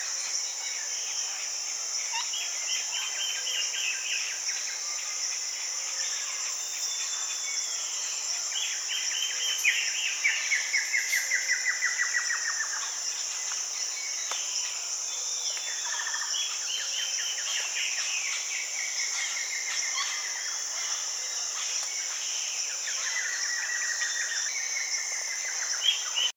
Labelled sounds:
Rufous Twistwing (Cnipodectes superrufus)
- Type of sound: call